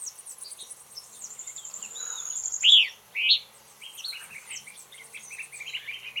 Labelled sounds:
Pacific Elaenia (Myiopagis subplacens)
- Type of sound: call
- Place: Colibri Trail, Rio Ayampe Reserve, Manabí Province, Ecuador
- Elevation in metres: 30
- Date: 2022-01-04 09:30